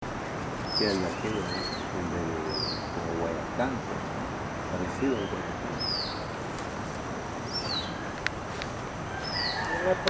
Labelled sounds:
Crimson-collared Tanager (Ramphocelus sanguinolentus)
- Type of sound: call
- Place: Bio-Parque Paradise, Santa Cruz de Yojoa, Cortés, Honduras
- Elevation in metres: 650
- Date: 2017-10-22 10:00